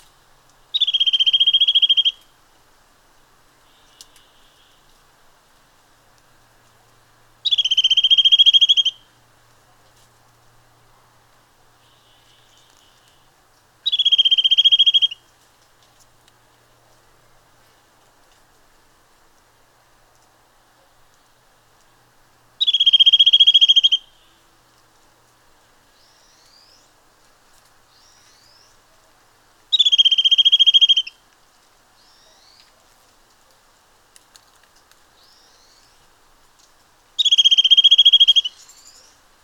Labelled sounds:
Trilling Gnatwren (Ramphocaenus melanurus)
- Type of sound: song
- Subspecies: ardeleo
- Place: Chemuyil predio el venado Tulum, Quintana Roo, Mexico
- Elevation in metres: 10
- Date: 2018-12-05 10:00